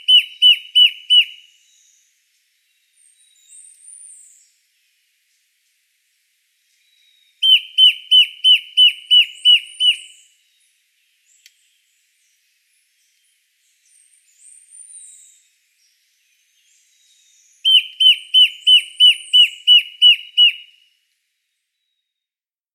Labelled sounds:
Zeledon's Antbird (Percnostola zeledoni)
- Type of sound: song